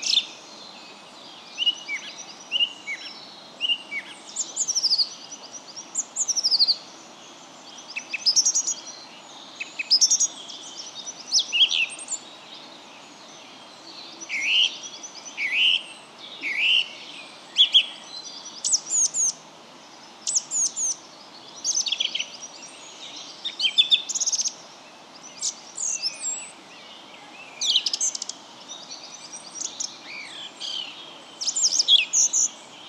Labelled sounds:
Song Thrush (Turdus philomelos)
- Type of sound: song